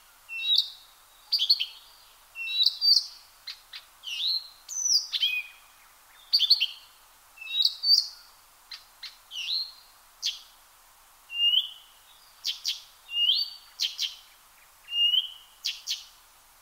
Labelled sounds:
Blyth's Reed Warbler (Acrocephalus dumetorum)